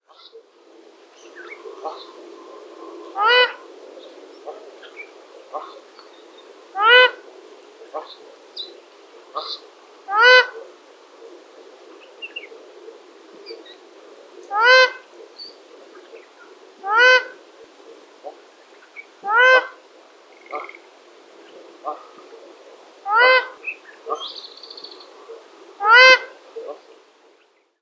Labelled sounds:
South African Shelduck (Tadorna cana)
- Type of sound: call
- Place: Klerksdorp (near Stilfontein), Southern DC, North West, South Africa
- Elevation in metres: 1300
- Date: 2019-06-23 15:30
- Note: Male and female calling when I approached. Also made lower sound I have not heard before